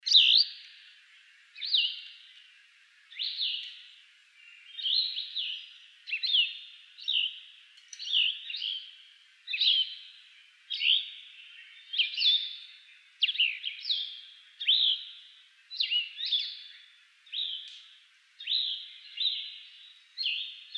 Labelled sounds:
Cassin's Vireo (Vireo cassinii)
- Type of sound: song
- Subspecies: cassinii
- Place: Yard Creek Provincial Park, W of Revelstoke, British Columbia, Canada
- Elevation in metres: 400
- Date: 2014-06-28 20:43
- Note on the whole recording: two birds counter-singing, sun behind the mountains, usually 30-40m apart, but sometimes just three or four trees apart; mic generally aimed in between the two, although I aimed at one around 1:30 that came closer; singing from canopy of conifer forest with some Populus; interesting little call at 3:19.5 that I assume is the vireo, but ?; 2nd recording of these individuals